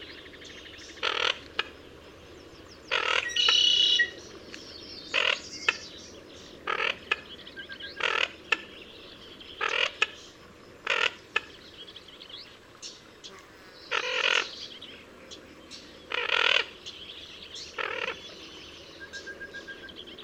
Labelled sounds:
American Coot (Fulica americana)
- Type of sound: call